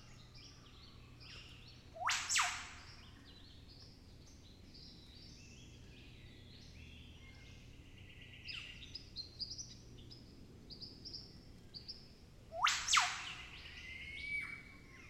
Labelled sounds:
Eastern Whipbird (Psophodes olivaceus)